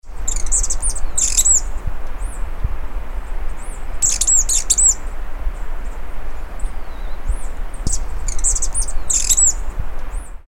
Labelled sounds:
Unstreaked Tit-Tyrant (Uromyias agraphia)
- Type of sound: call?
- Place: Carrizales, Abra Malaga Area, Cusco, Peru
- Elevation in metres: 3200
- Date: 2008-04-12 9:00
- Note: Flock after playback